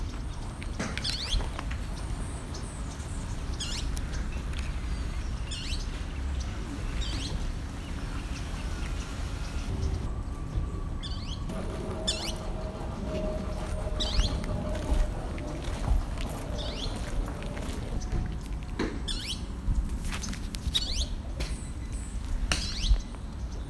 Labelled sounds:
Thick-billed Kingbird (Tyrannus crassirostris)
- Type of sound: call
- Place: Los Angeles, Los Angeles County, California, United States
- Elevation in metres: 160
- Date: 2023-03-05 10:00